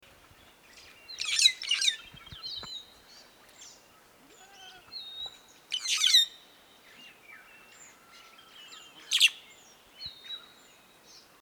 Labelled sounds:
White-headed Buffalo Weaver (Dinemellia dinemelli)
- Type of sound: call
- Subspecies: dinemelli
- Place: Baringo Cliffs, Lake Baringo, Kenya
- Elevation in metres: 1000
- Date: 2018-11-04 09:00